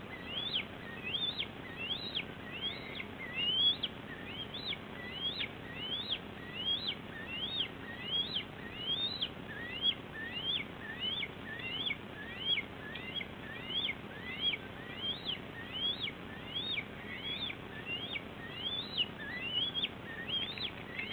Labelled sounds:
Crested Honey Buzzard (Pernis ptilorhynchus)
- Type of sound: begging call